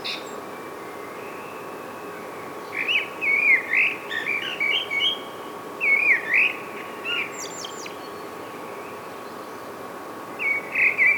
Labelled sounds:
Common Blackbird (Turdus merula)
- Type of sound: song